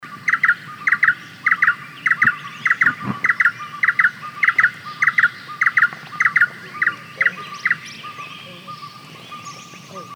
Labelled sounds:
Blue-eared Barbet (Psilopogon duvaucelii)
- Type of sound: song
- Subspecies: orientalis
- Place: Bokor National Park, road up to top, Kampot Province, Cambodia
- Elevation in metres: 750
- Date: 2013-03-02 06:40
- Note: [Subspecies at this site not certain]